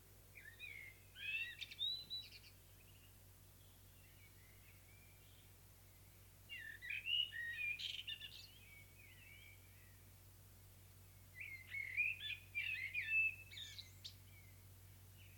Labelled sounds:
Common Blackbird (Turdus merula)
- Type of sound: dawn song